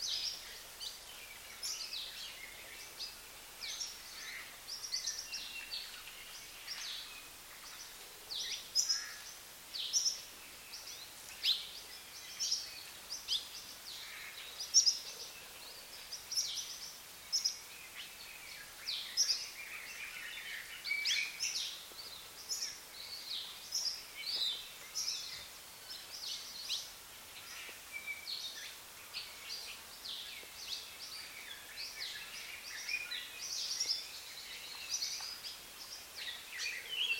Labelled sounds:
Hawaii Creeper (Loxops mana)